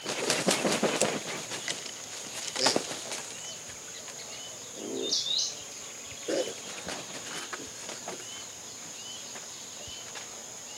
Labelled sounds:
Black Vulture (Coragyps atratus)
- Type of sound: grunts, wing noise
- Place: Canoabo area, Carabobo, Venezuela
- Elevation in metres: 200
- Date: 2002-08-10 08:00
- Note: ID certainty 100%. (Archiv. tape 160 side A track 39 seq. B)